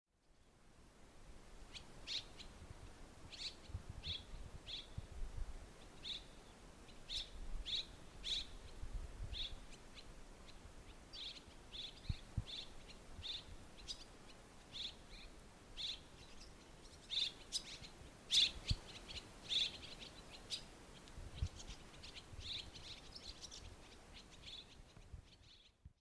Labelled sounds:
Red-rumped Swallow (Cecropis daurica)
- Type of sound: flight call
- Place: Monopoli, Bari, Apulia, Italy
- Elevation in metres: 280
- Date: 2013-08-17 18:30